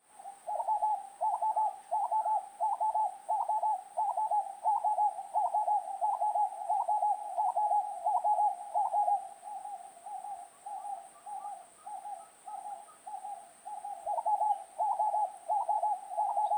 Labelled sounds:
Vinaceous Dove (Streptopelia vinacea)
- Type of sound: call, song, wing beats
- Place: Forêt de Sangako, Toubacouta, Senegal
- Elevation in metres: 20
- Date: 2017-11-25 16:30